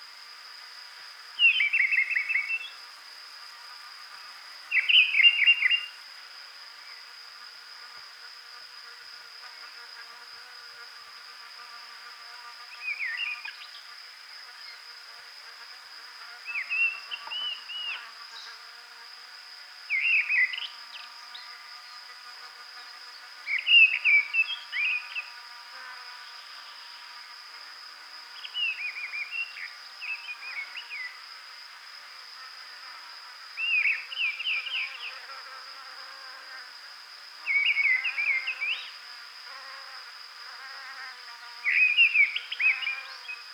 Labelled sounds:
Mistle Thrush (Turdus viscivorus)
- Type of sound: song